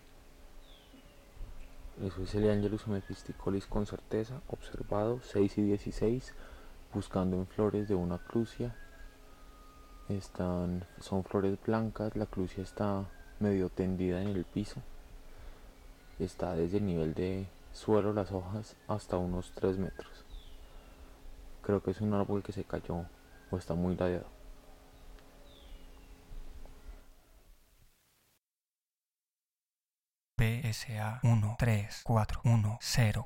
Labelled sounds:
Longuemare's Sunangel (Heliangelus clarisse)
- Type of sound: song